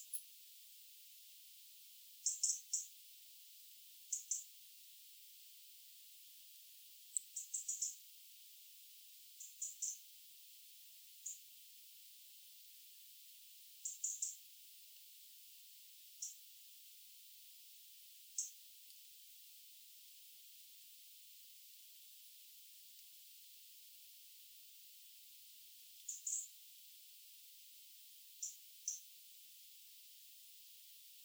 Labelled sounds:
European Robin (Erithacus rubecula)
- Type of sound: call